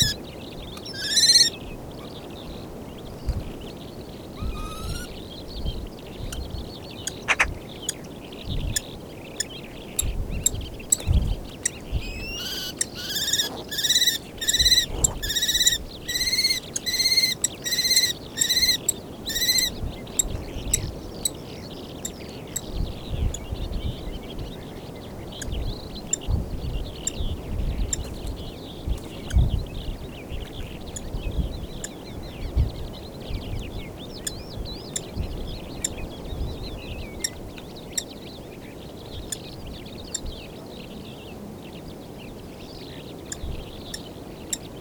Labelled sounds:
Common Kestrel (Falco tinnunculus)